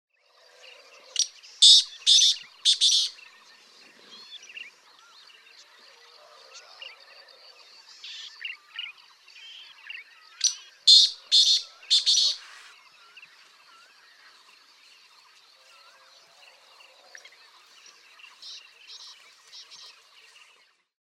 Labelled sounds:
Black Francolin (Francolinus francolinus)
- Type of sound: song
- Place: Manas National Park, Assam, India
- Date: 2018-04-09 06:30